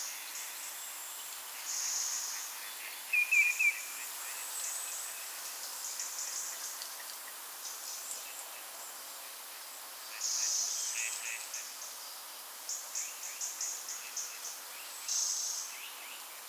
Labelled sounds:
Common Greenshank (Tringa nebularia)
- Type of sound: call, flight call
- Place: Zellsee Süd, Weilheim-Schongau (near Wessobrunn), Oberbayern, Bayern, Germany
- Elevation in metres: 600
- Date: 2022-08-30 09:38